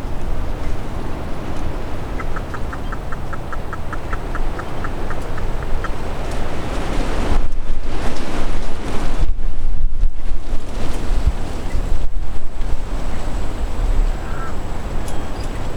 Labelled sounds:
Green Heron (Butorides virescens)
- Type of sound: call